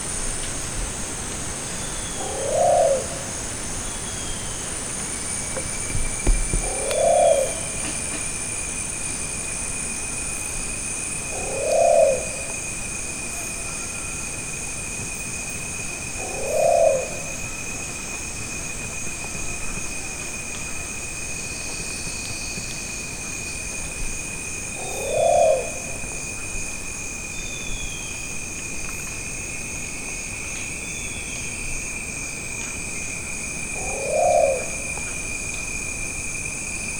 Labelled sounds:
Plumbeous Pigeon (Patagioenas plumbea)
- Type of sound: song
- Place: CM2, PE, Peru
- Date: 2007-11-24 16:00
- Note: track T1574. Habitat: Terra firme. Weather: ?. Perch height: 15m. Distance to observer: 15m. Id-ed by: Voice. Sex of main vocalizer: ?. Number vocalizing: 1